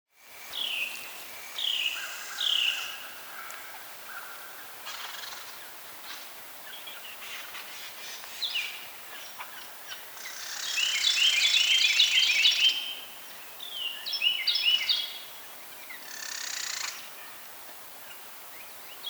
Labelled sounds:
Carolina Wren (Thryothorus ludovicianus)
- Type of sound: call, song
- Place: Mammoth Cave National Park near southern entrance, Kentucky, United States
- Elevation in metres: 260
- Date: 2014-11-07 07:14
- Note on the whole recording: at least three birds